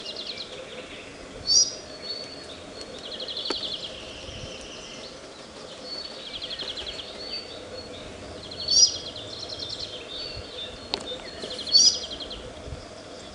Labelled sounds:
Semicollared Flycatcher (Ficedula semitorquata)
- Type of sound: call
- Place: Grancharovo, Dulovo, Silistra, Bulgaria
- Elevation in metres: 240
- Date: 2012-05-07 19:30